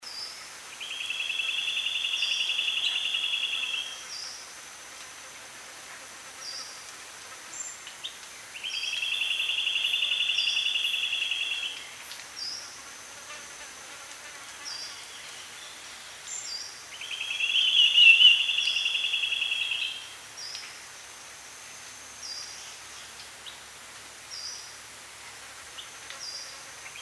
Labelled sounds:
Trilling Gnatwren (Ramphocaenus melanurus)
- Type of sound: song
- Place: Roraima. RR-401, Brazil
- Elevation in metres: 90
- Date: 2001-07-15 10:30